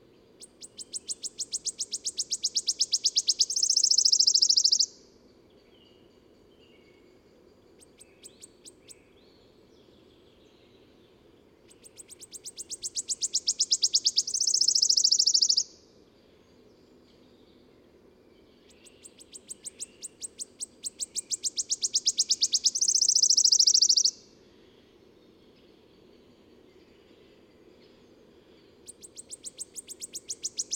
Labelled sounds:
Wood Warbler (Phylloscopus sibilatrix)
- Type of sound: song